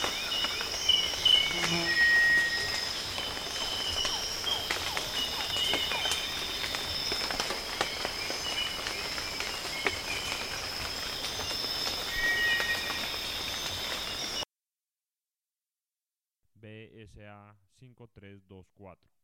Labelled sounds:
Cinereous Tinamou (Crypturellus cinereus)
- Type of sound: song